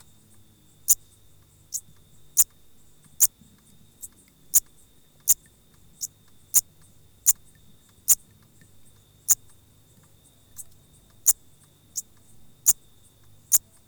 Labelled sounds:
Epirus Marbled Bush-cricket (Eupholidoptera epirotica)
- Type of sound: calling song
- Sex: male
- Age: adult
- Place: Aitolia-Akarnania (Central Greece), below Thirion (20° 58' E, 38° 52' N), coll. K.-G. Heller, M. Heller, M. Volleth, location: loc_HEL03017, Greece
- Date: 2003-08-07
- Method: studio recording
- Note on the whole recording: original filename: EUEP0301.wav, in großem Droso-Plastikröhrchen; , nachts